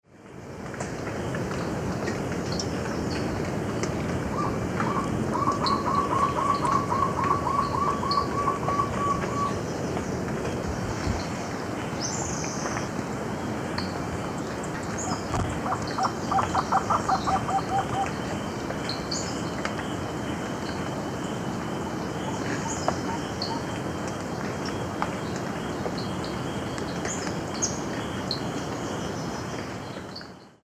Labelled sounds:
Rufescent Screech Owl (Megascops ingens)
- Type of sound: duet
- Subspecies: colombianus
- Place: Carchi: El Corazón, Reserva Cerro Golondrinas, Ecuador
- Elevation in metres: 2200
- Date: 1996-05-28 5:45